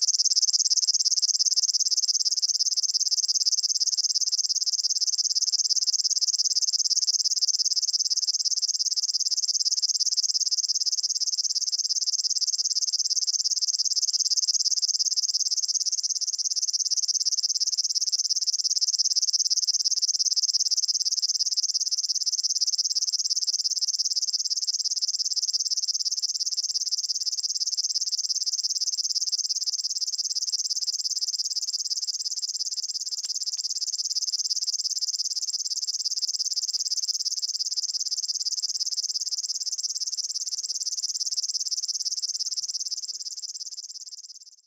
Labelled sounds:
River Warbler (Locustella fluviatilis)
- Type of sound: song